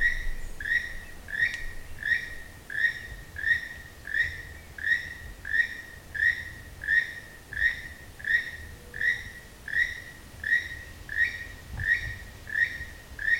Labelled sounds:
Keel-billed Toucan (Ramphastos sulfuratus)
- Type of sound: song